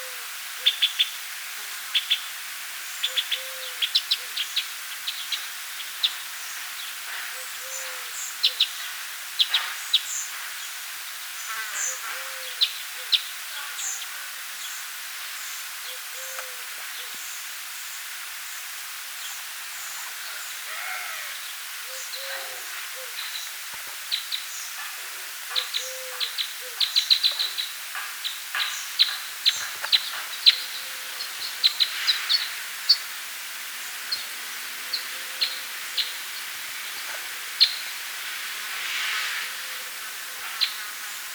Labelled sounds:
Red Crossbill (Loxia curvirostra)
- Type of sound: call, flight call
- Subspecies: balearica
- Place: Serra de Tramuntana (near Calvià), Illes Balears, Illes Balears, Spain
- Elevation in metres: 320
- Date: 2018-08-07 08:00
- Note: a small flock of birds calling while perched and later in flight